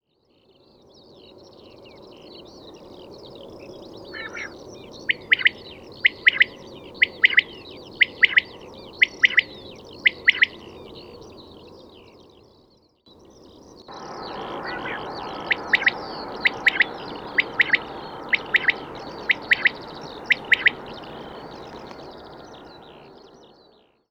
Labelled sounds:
Common Quail (Coturnix coturnix)
- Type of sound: song
- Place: Gällsta vägport, Nyköping Municipality, Södermanlands län, Sweden
- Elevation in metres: 10
- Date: 2020-05-19 21:00